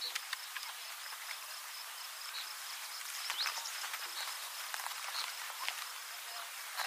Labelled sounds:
Canyon Wren (Catherpes mexicanus)
- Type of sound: call
- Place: Rabbit Mountain, United States
- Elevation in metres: 1700
- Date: 2015-07-11 08:00